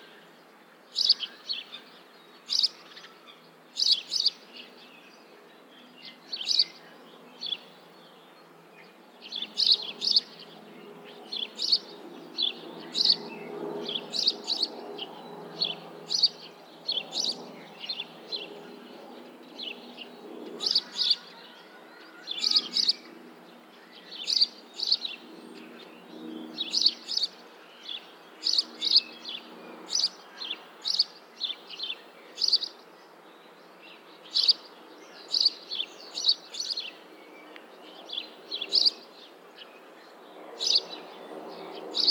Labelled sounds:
House Sparrow (Passer domesticus)
- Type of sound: song